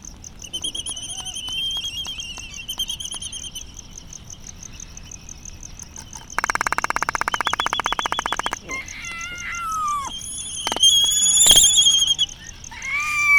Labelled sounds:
Laysan Albatross (Phoebastria immutabilis)